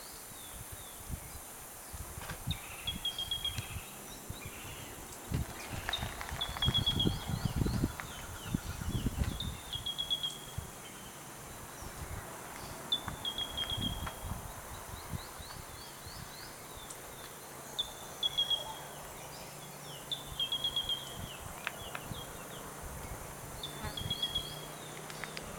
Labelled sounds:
Grey-breasted Crake (Laterallus exilis)
- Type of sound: song